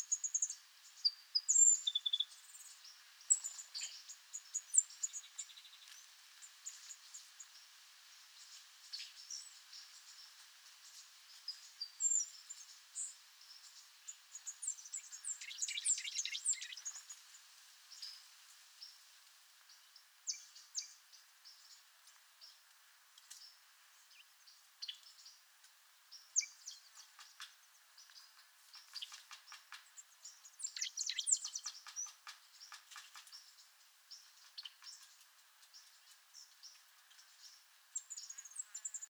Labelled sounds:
Rufous-winged Sparrow (Peucaea carpalis)
- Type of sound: song